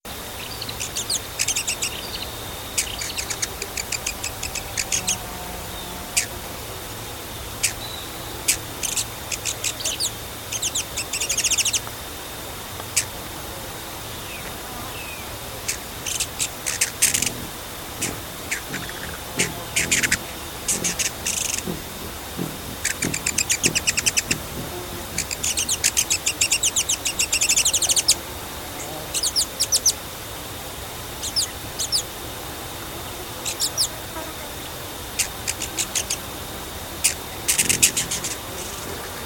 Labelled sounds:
Horned Sungem (Heliactin bilophus)
- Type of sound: song
- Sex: male
- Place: Alto Araguaia, Mato Grosso, Brazil
- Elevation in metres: 650
- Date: 2013-08-25 11:00